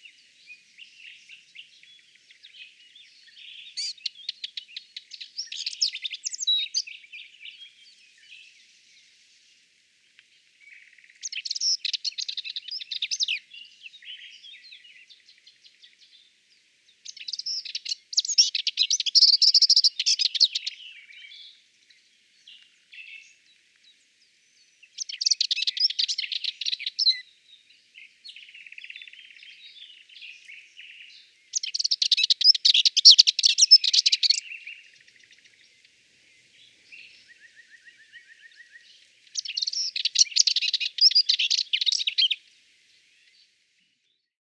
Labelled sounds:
Subalpine Warbler (Sylvia cantillans)